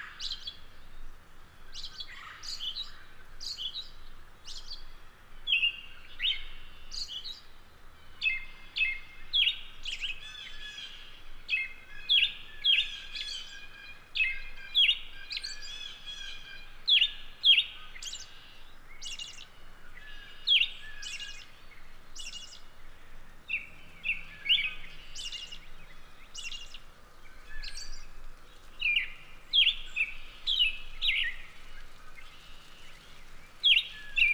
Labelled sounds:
American Robin (Turdus migratorius)
- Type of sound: song